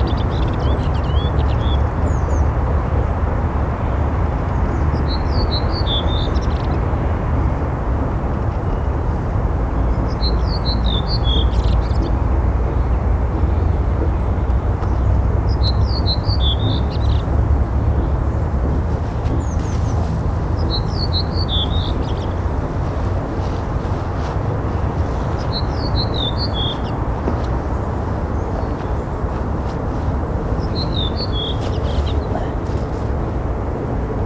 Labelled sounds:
Redwing (Turdus iliacus)
- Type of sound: song